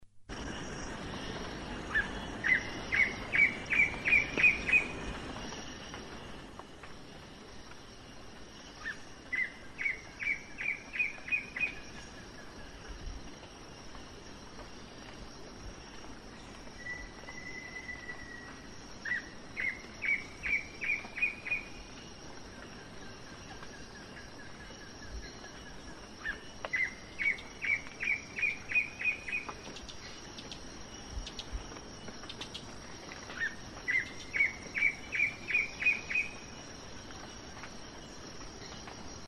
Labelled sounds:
Black Antbird (Cercomacroides serva)
- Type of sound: song
- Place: Nuevo Salem, Amazonas, Peru
- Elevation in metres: 400
- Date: 2004-12-07 08:00